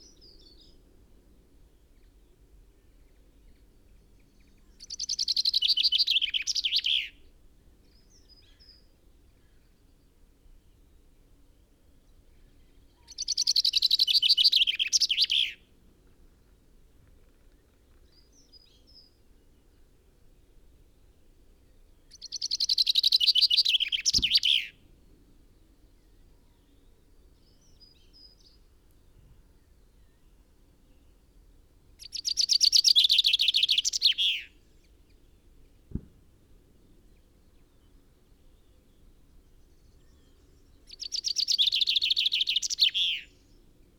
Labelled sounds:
Common Chaffinch (Fringilla coelebs)
- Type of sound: song